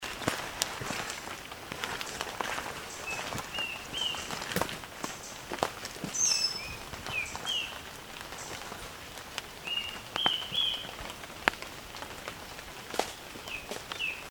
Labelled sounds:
Cundinamarca Antpitta (Grallaria kaestneri)
- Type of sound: song
- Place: farallones de Medina, cundinamarca, Colombia
- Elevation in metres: 1900
- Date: 2011-10-05 08:00